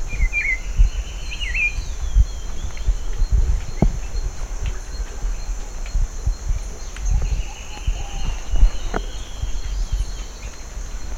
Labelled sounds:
Buff-throated Saltator (Saltator maximus)